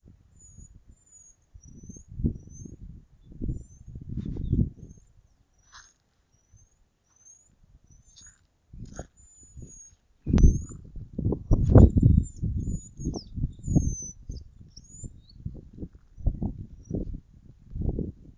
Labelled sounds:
Jerdon's Bush Lark (Mirafra affinis)
- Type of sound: call
- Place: GKVK, Bengaluru, Bangalore Urban, Karnataka, India
- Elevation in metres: 950
- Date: 2015-02-02 17:40